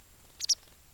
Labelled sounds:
White Wagtail (Motacilla alba)
- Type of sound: flight call
- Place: Dhofar Governorate, Oman
- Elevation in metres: 130
- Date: 2023-10-28 07:00
- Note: HPF 500Hz -6dB, +12 dB